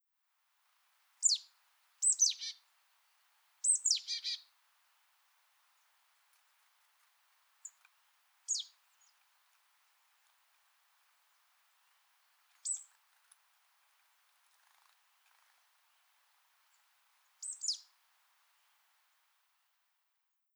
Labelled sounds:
Marsh Tit (Poecile palustris)
- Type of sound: call
- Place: Järveküla, Tarvastu Parish, Viljandi County, Estonia
- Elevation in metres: 50
- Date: 2021-01-01 10:00
- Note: Piche calls. HPF, NR